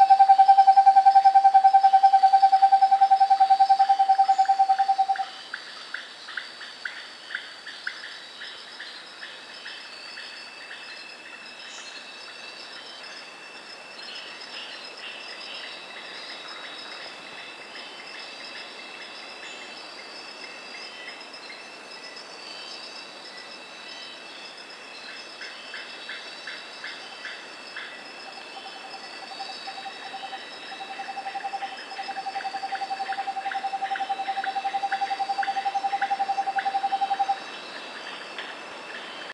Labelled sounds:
Black-capped Screech Owl (Megascops atricapilla)
- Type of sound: song